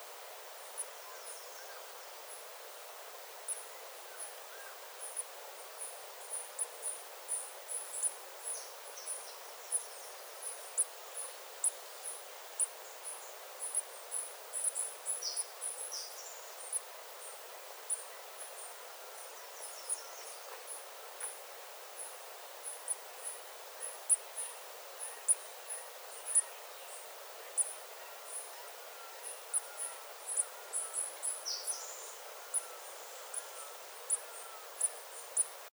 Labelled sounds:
Dusky Bush Tanager (Chlorospingus semifuscus)
- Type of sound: song